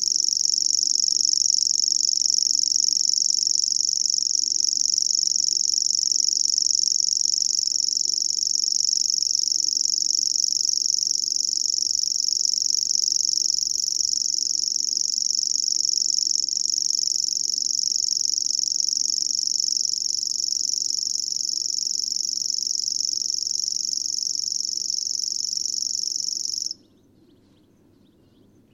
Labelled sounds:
Common Grasshopper Warbler (Locustella naevia)
- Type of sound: song